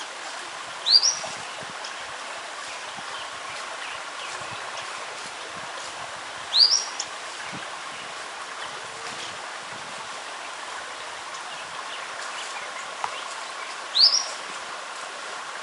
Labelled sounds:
Cordilleran Flycatcher (Empidonax occidentalis)
- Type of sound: position notes
- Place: Morelia, Michoacán, Mexico
- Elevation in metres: 2000
- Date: 2013-03-26 08:02